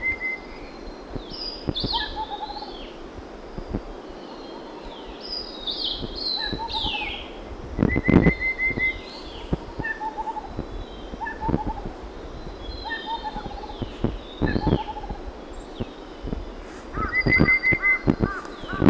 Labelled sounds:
Taiwan Scimitar Babbler (Pomatorhinus musicus)
- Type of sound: song
- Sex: male
- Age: adult
- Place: Taiwan, Kaohsiung City
- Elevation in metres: 1300
- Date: 2021-06-17 05:34